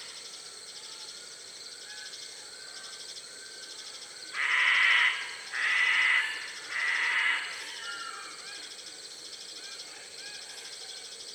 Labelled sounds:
Sulphur-crested Cockatoo (Cacatua galerita)
- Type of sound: call